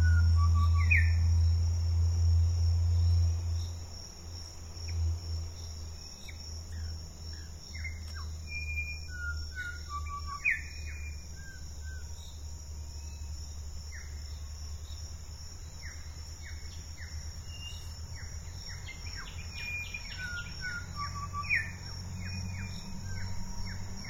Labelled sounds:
Antioquia Wren (Thryophilus sernai)
- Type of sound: song